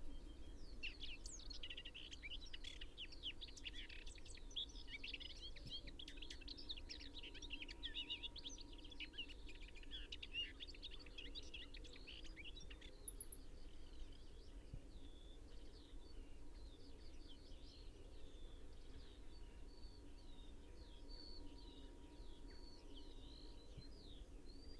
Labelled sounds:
Lesser Whitethroat (Curruca curruca)